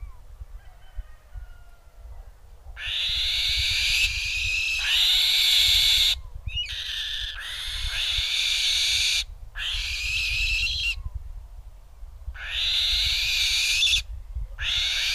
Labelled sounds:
Black-winged Kite (Elanus caeruleus)
- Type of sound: begging call